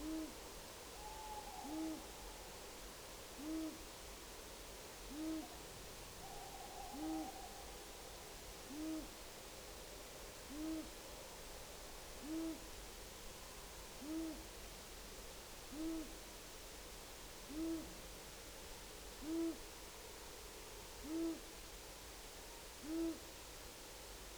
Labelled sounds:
Long-eared Owl (Asio otus)
- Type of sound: song